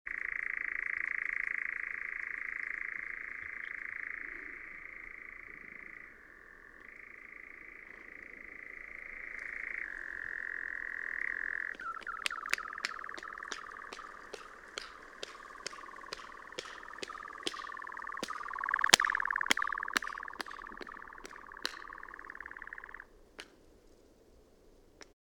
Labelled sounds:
European Nightjar (Caprimulgus europaeus)
- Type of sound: song
- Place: Uppsala, Uppsala län, Sweden
- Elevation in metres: 60
- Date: 2018-05-21 00:20